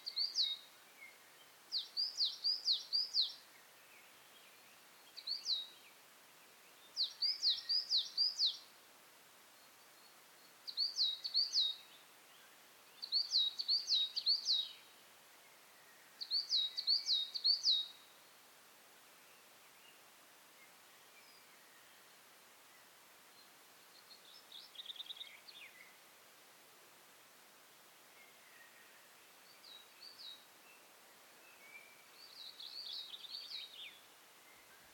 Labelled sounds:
Coal Tit (Periparus ater)
- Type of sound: song